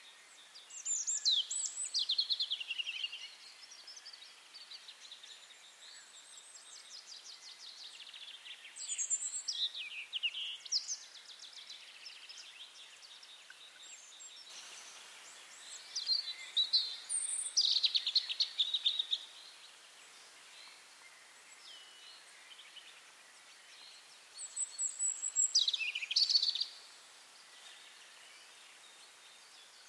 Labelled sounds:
European Robin (Erithacus rubecula)
- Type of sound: song